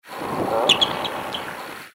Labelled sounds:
Austral Rail (Rallus antarcticus)
- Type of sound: call
- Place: Peninsula Valdes, Chubut, Argentina